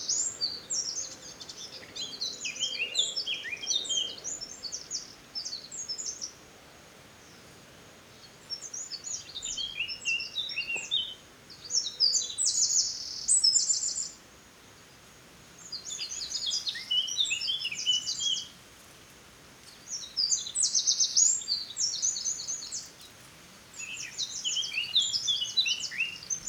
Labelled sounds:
Eurasian Wren (Troglodytes troglodytes)
- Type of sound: song